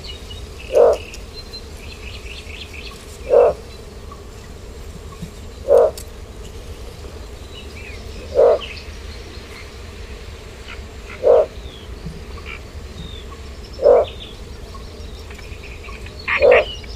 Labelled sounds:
Little Bittern (Ixobrychus minutus)
- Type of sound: song